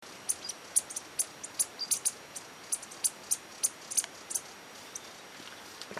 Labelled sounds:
Shrike-like Tanager (Neothraupis fasciata)
- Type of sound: call
- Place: Porto Estrela, Mato Grosso, Brazil
- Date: 2017-06-20 14:30